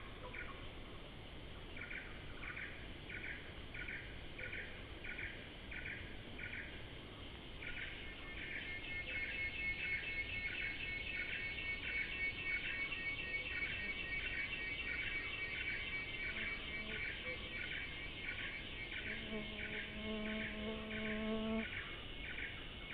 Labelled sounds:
Blue-eared Barbet (Psilopogon duvaucelii)
- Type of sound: song
- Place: Maliau Basin forest, Sabah, Malaysia
- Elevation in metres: 380
- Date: 2018-05-14 10:00